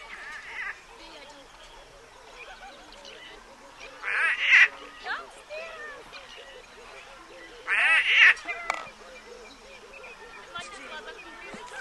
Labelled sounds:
Splendid Starling (Lamprotornis splendidus)
- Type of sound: song